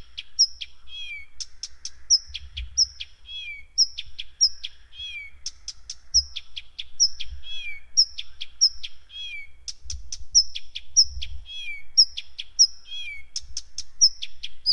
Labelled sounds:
Blyth's Reed Warbler (Acrocephalus dumetorum)